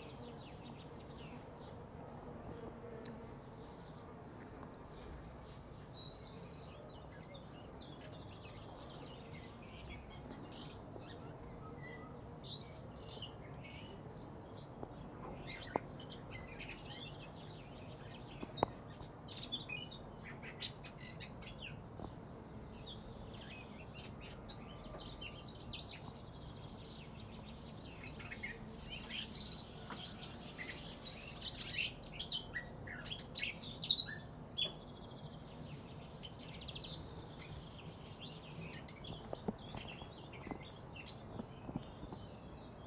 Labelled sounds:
Lesser Whitethroat (Curruca curruca)
- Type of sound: song